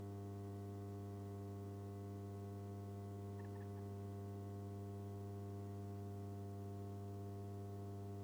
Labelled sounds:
Common Moorhen (Gallinula chloropus)
- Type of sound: nocturnal flight call
- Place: Stepnoy, Sozak, South Kazakhstan Province, Kazakhstan
- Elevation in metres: 260
- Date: 2022-04-08 04:22